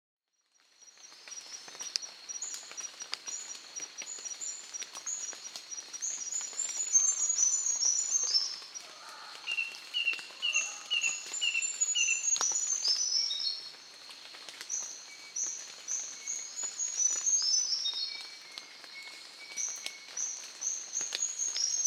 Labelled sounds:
Rufous Fantail (Rhipidura rufifrons)
- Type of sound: song
- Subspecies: intermedia
- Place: Tully Falls National Park, Queensland, Australia
- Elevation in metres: 900
- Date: 2020-01-20 06:00